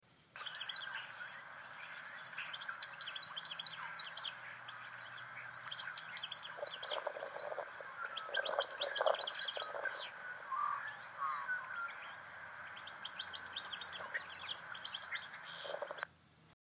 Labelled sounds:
European Goldfinch (Carduelis carduelis)
- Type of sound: call
- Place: Werribee Treatment Plant, Victoria, Australia
- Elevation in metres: 0
- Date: 2012-07-20 08:00
- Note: A bird calling from a tree